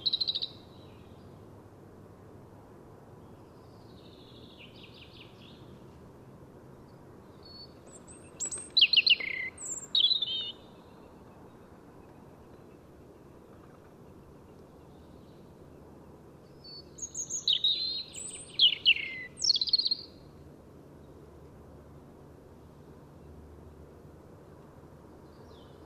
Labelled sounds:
European Robin (Erithacus rubecula)
- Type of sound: song